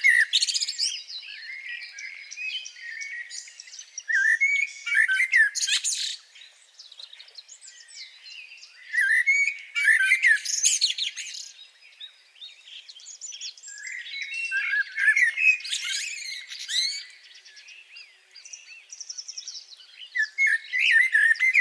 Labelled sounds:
Common Blackbird (Turdus merula)
- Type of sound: song